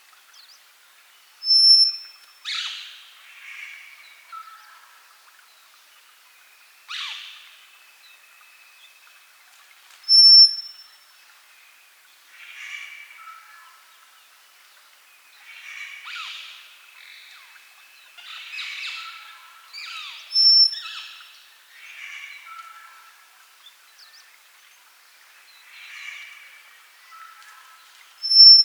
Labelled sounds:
Malabar Whistling Thrush (Myophonus horsfieldii)
- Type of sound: call